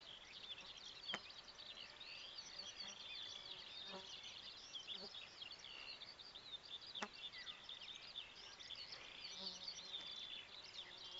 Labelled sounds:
Ortolan Bunting (Emberiza hortulana)
- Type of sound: song
- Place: Poretskiy rayon, Chuvashia, Russian Federation
- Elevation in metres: 160
- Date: 2013-06-09 06:30